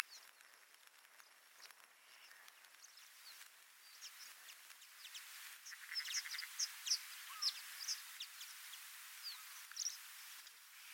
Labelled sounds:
Horned Lark (Eremophila alpestris)
- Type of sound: call, flight call
- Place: Nordfriesland (near Emmelsbüll-Horsbüll), Schleswig-Holstein, Germany
- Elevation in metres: 0
- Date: 2011-11-03 13:00
- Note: high pass filter, a big group looking for food and shortly flight